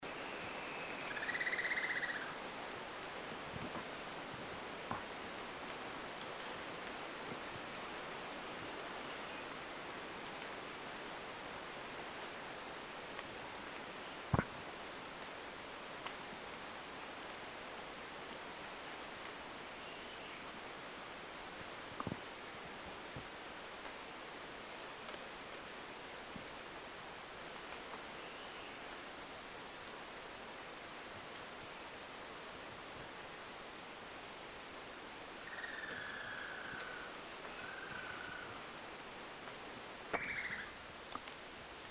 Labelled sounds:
Sepia-capped Flycatcher (Leptopogon amaurocephalus)
- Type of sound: call, song
- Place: Rio Bravo Research Area, Orange Walk Dist., Belize
- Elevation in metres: 100
- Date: 1994-02-17